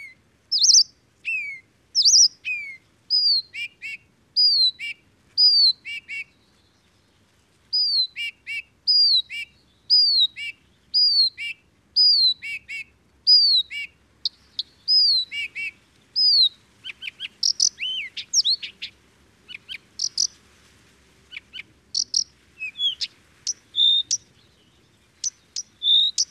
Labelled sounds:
Blyth's Reed Warbler (Acrocephalus dumetorum)
- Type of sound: song